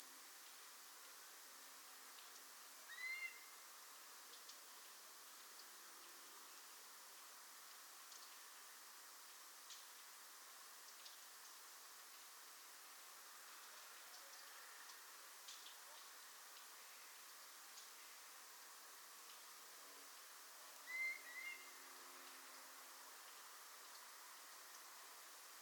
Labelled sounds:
Eurasian Curlew (Numenius arquata)
- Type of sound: nocturnal flight call
- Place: Plaça Vila VNG - Catalunya, Spain
- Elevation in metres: 20
- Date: 2022-04-03 03:28